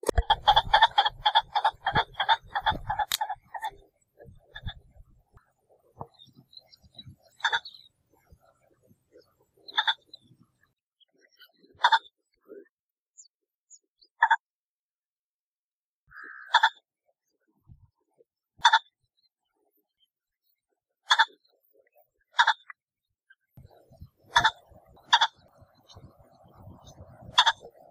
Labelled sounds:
Common Pheasant (Phasianus colchicus)
- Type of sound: alarm call
- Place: Labenne, Landes forest, Aquitaine, France
- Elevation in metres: 0
- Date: 2012-09-18 10:00